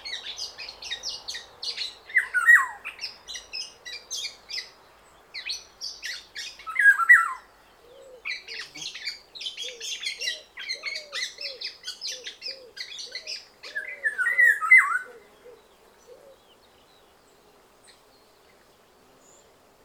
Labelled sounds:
Eurasian Golden Oriole (Oriolus oriolus)